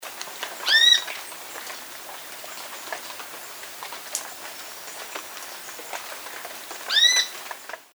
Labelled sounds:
Rufous Spinetail (Synallaxis unirufa)
- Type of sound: Call
- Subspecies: unirufa
- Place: Montezuma Peak Road, Pueblo Rico, Risaralda, W Andes - Tatama National Park, Colombia
- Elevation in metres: 2400
- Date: 2012-04-22 08:32